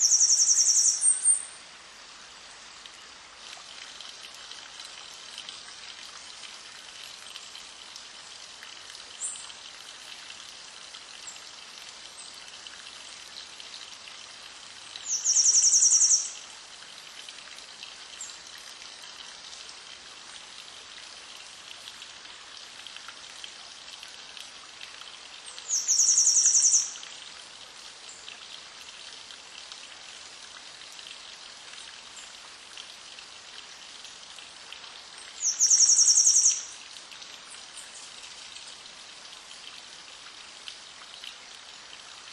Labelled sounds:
Temminck's Seedeater (Sporophila falcirostris)
- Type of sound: song